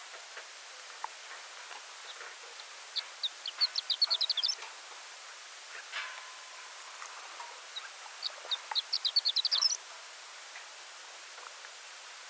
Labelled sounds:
Horned Lark (Eremophila alpestris)